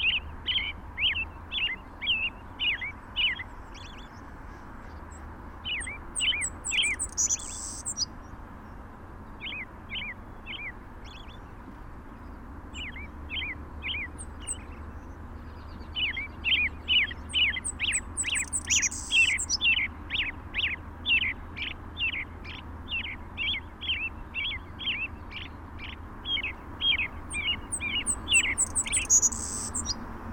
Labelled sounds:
Savannah Sparrow (Passerculus sandwichensis)
- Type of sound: song